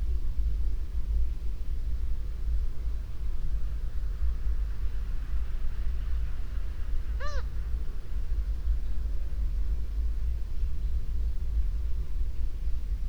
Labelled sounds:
Common Gull (Larus canus)
- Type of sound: call, flight call
- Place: Copper Lane, Meath, County Meath, Ireland
- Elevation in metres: 90
- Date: 2023-12-04 01:30